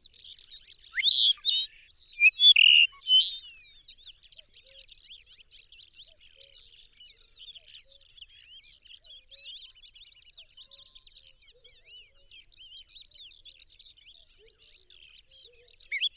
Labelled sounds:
Dupont's Lark (Chersophilus duponti)
- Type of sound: song